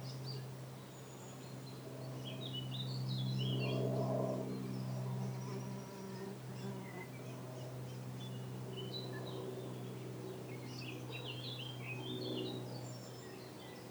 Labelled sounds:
Eurasian Blackcap (Sylvia atricapilla)
- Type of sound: song